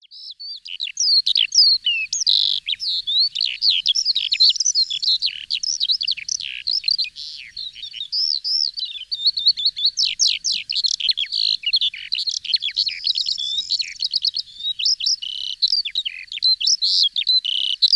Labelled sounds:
Eurasian Skylark (Alauda arvensis)
- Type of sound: song
- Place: Saint-Michel-en-Brenne, Indre, Centre-Val de Loire, France
- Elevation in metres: 90
- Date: 2017-06-18 07:11